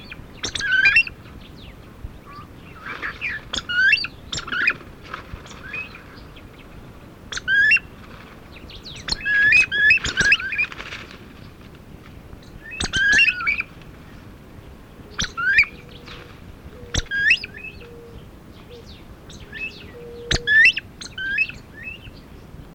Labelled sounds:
Groove-billed Ani (Crotophaga sulcirostris)
- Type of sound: calls